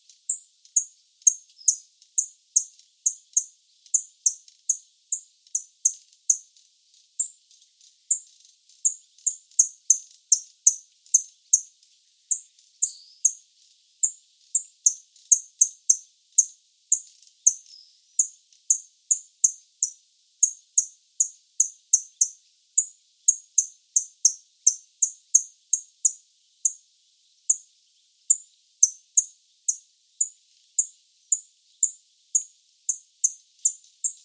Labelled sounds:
Tumbes Sparrow (Rhynchospiza stolzmanni)
- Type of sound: call
- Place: Quebrada Frejolillo - Piura, Peru
- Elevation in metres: 500
- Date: 2015-07-05 14:00